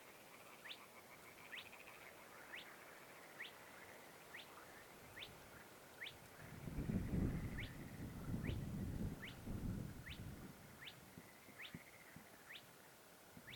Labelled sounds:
Spotted Crake (Porzana porzana)
- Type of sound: song